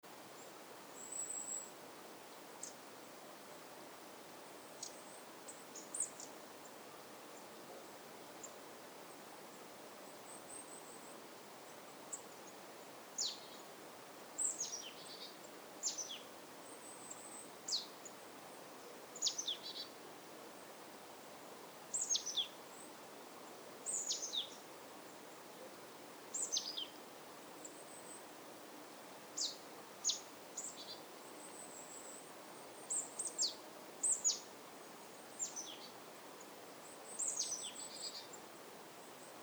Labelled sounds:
Marsh Tit (Poecile palustris)
- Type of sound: call
- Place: Bobingen / Schwettinger -in Bayern, Germany
- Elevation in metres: 516
- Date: 2018-11-10